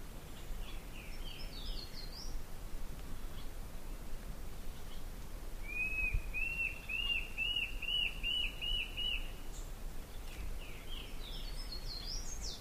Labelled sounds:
Tufted Antshrike (Mackenziaena severa)
- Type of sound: song